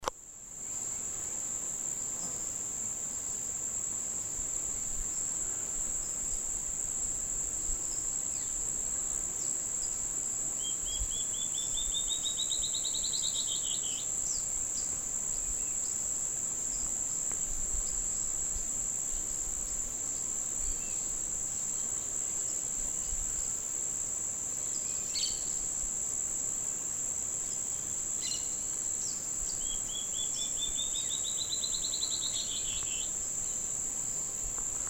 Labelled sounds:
Band-tailed Antbird (Hypocnemoides maculicauda)
- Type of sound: song
- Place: Peru Cacha Tigre Post, PN Cordillera Azul, San Martin, Peru
- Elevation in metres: 700
- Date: 2012-09-30 11:30